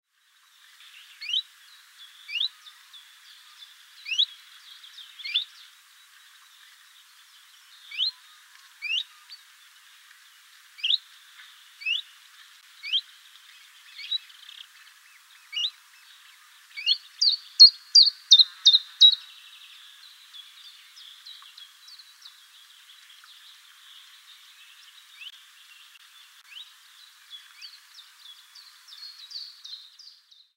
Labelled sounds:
Common Chiffchaff (Phylloscopus collybita)
- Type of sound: call, song
- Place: Lümanda vald, Saaremaa, Estonia
- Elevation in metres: 0
- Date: 2017-05-06 09:34